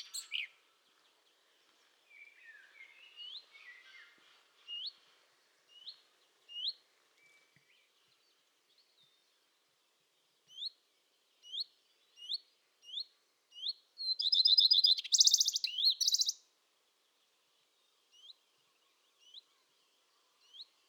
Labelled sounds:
Common Redstart (Phoenicurus phoenicurus)